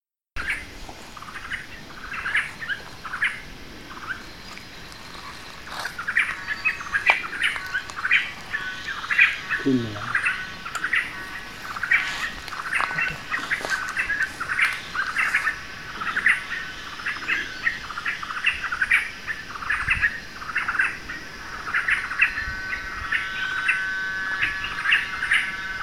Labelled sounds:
Collared Babbler (Gampsorhynchus torquatus)
- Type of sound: call
- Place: Mae Sao, Mae Ai District, Chiang Mai, Thailand
- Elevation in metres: 950
- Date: 2021-11-01 10:30